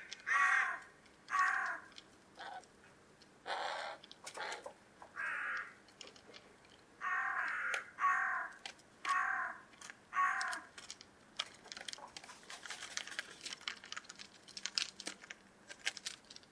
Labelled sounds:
Hooded Crow (Corvus cornix)
- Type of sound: call